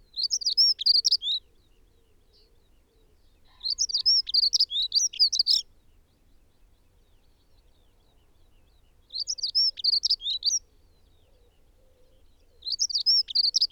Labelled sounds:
Dunnock (Prunella modularis)
- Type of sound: song